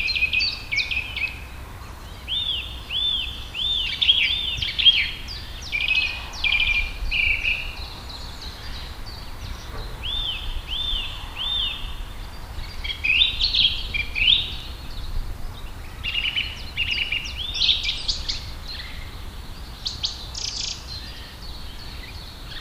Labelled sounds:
Song Thrush (Turdus philomelos)
- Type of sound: song